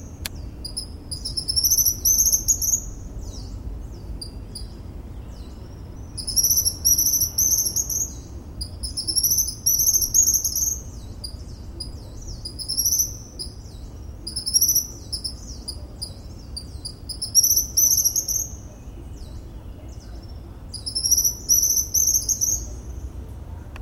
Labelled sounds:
Tropical Kingbird (Tyrannus melancholicus)